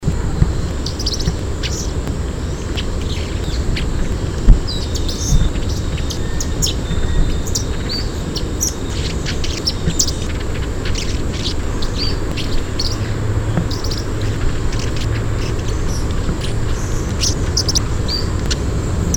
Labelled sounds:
Scaly-breasted Hummingbird (Phaeochroa cuvierii)
- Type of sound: song
- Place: Sendero Heliconia, Pozo Azul, La Virgen Sarapiqui, Heredia, Costa Rica
- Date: 2010-06-18 7:37